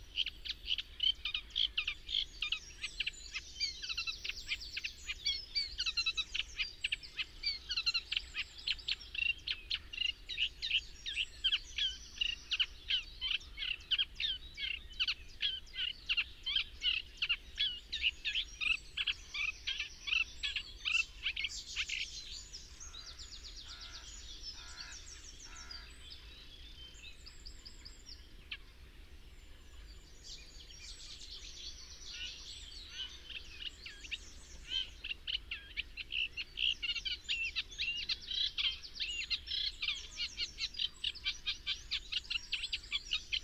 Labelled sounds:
Eurasian Reed Warbler (Acrocephalus scirpaceus)
- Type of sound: song